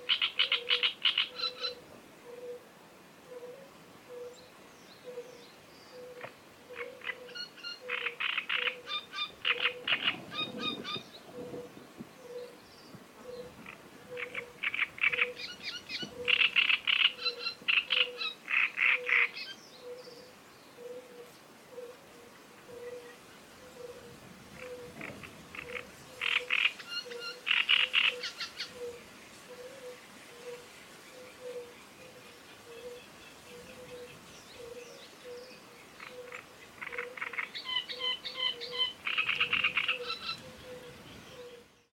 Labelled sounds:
Great Reed Warbler (Acrocephalus arundinaceus)
- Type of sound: song